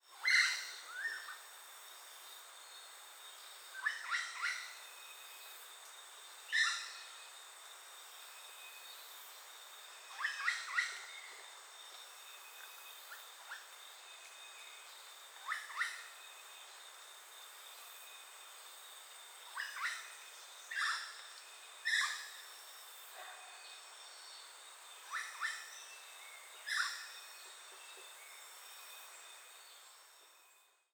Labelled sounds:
Great Slaty Woodpecker (Mulleripicus pulverulentus)
- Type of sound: call, subsong
- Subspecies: pulverulentus
- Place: Mersing (near Kahang), Johor, Malaysia
- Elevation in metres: 260
- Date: 2022-07-31 09:30